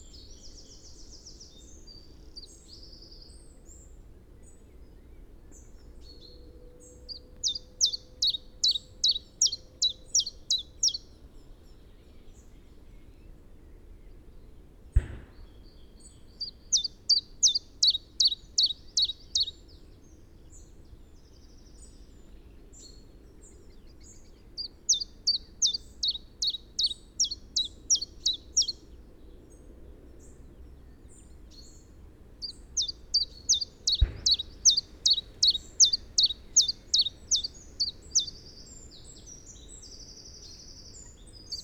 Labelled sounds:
Common Chiffchaff (Phylloscopus collybita)
- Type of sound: song
- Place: Ryedale District (near West Heslerton), North Yorkshire, England, United Kingdom
- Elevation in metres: 170
- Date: 2016-05-09 06:55